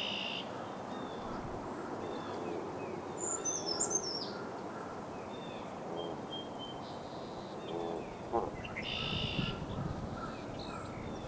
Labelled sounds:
Fish Crow (Corvus ossifragus)
- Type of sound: call